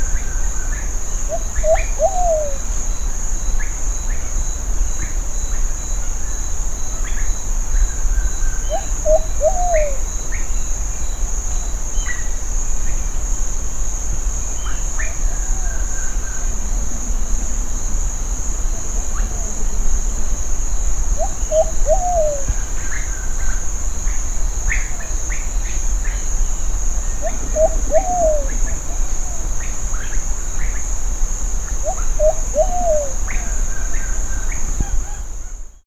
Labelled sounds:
Plumbeous Pigeon (Patagioenas plumbea)
- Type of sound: song